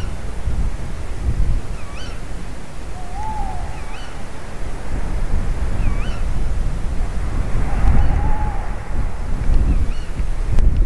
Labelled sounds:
Tawny Owl (Strix aluco)